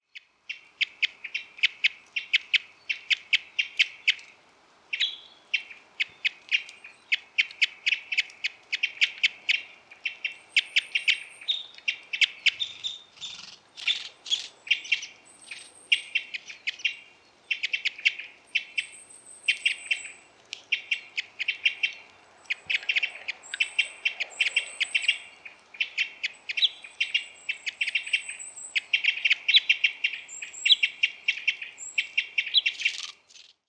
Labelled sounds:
Parrot Crossbill (Loxia pytyopsittacus)
- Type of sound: flight call
- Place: Kåddis, Umeå, Västerbottens län, Sweden
- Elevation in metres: 60
- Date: 2023-09-16 08:00
- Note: SNR 51dB (ISO/ITU). Call type N21